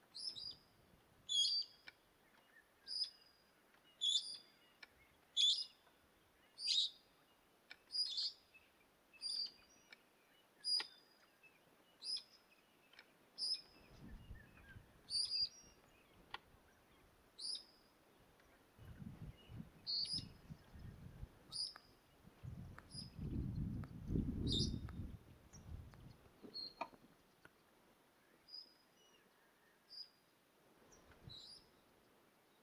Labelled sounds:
Red-bellied Parrot (Poicephalus rufiventris)
- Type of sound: song
- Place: Ngulia Lodge, Tsavo West NP, Kenya
- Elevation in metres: 950
- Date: 2015-10-24 10:30